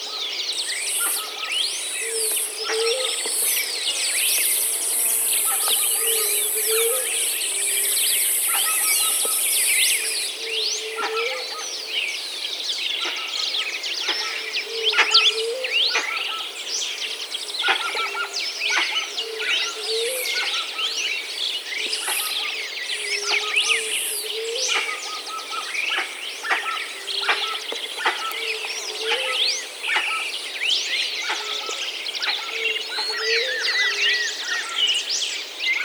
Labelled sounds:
Yungas Guan (Penelope bridgesi)
- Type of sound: call